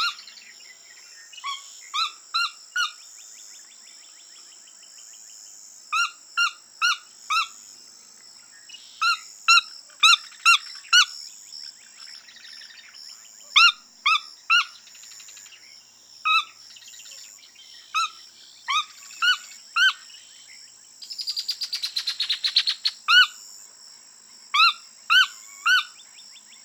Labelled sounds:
Sora (Porzana carolina)
- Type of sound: call